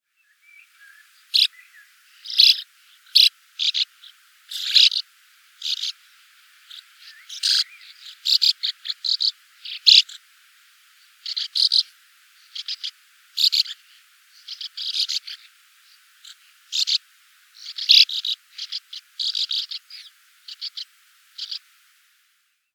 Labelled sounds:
Sand Martin (Riparia riparia)
- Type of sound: call
- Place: Waldkiesgrube Röst, Riesewohld, Dithmarschen, Schleswig-Holstein, Germany
- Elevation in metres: 45
- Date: 2011-07-18
- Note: juveniles and adults calling in a sand pit colony